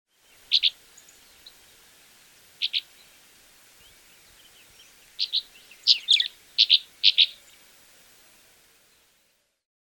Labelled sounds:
Brown-chested Martin (Progne tapera)
- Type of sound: call, song
- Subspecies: fusca
- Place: Estancia El Potrero (alrededores La Barraca), Gualeguaychu, Entre Rios, Argentina
- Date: 2008-11-26